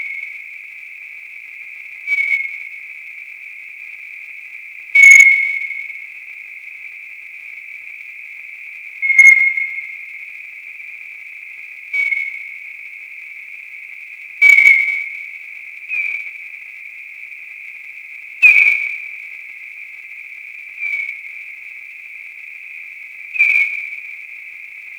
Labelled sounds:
Common Noctule (Nyctalus noctula)
- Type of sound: echolocation